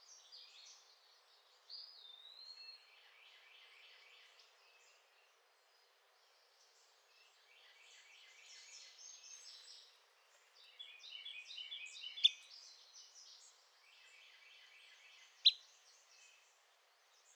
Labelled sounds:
Alder Flycatcher (Empidonax alnorum)